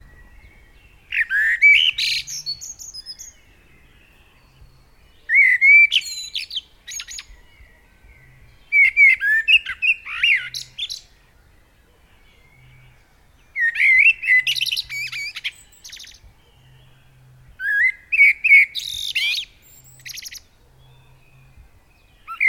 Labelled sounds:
Common Blackbird (Turdus merula)
- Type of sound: song
- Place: Nasva, Saaremaa Parish, Saare maakond, Estonia
- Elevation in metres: 0
- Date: 2020-05-05 04:27
- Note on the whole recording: In the top of the small tree near the road. About 10 meters only, very strong sound